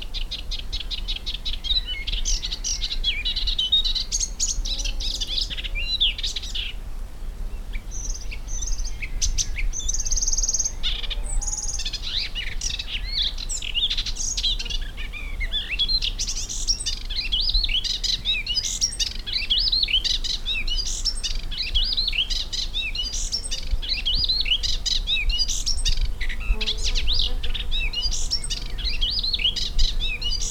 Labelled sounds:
Melodious Warbler (Hippolais polyglotta)
- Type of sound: song